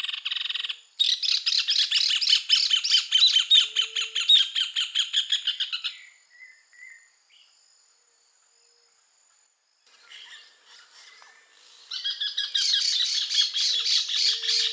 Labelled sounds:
Rufous Hornero (Furnarius rufus)